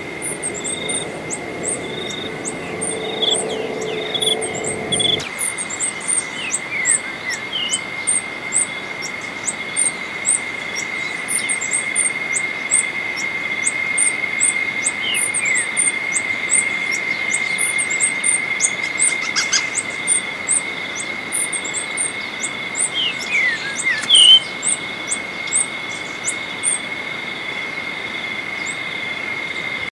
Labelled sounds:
Grey-chinned Hermit (Phaethornis griseogularis)
- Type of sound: song